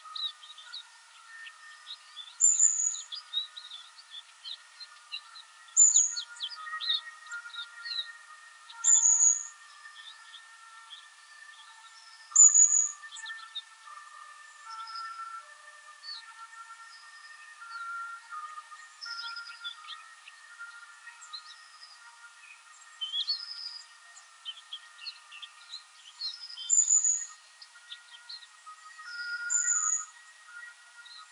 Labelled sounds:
Long-tailed Tit (Aegithalos caudatus)
- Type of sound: call